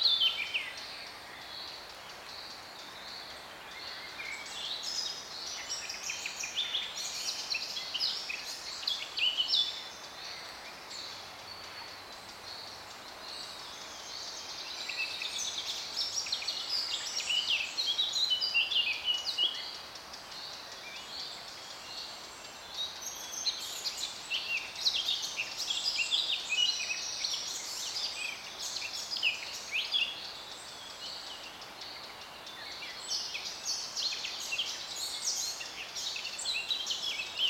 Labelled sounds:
Eurasian Blackcap (Sylvia atricapilla)
- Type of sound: song